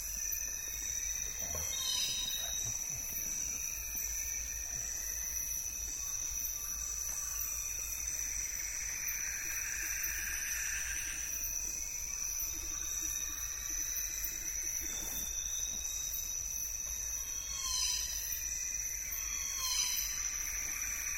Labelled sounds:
Spangled Drongo (Dicrurus bracteatus)
- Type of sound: call